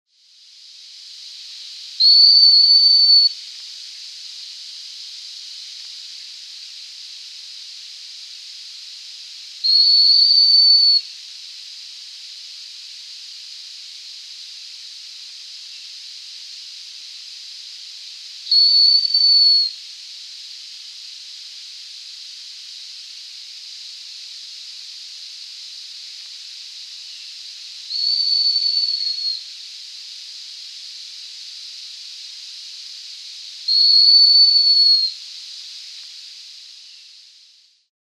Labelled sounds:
Patagonian Tyrant (Colorhamphus parvirostris)
- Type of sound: song
- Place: PN Lanin-Laguna Verde, Neuquen, Argentina
- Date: 2002-01-26